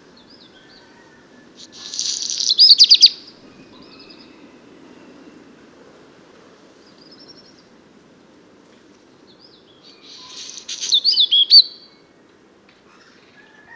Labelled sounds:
Black Redstart (Phoenicurus ochruros)
- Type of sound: song